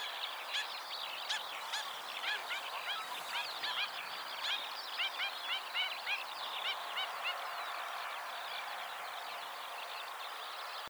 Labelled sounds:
Pied Stilt (Himantopus leucocephalus)
- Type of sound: call